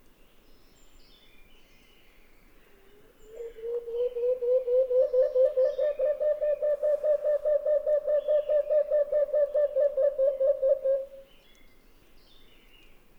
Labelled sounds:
Chestnut-throated Huet-huet (Pteroptochos castaneus)
- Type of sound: song